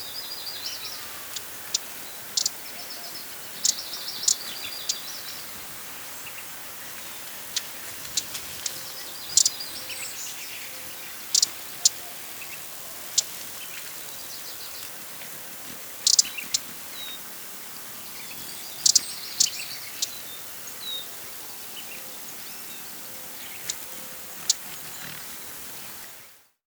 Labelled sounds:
Broad-billed Hummingbird (Cynanthus latirostris)
- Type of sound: flight call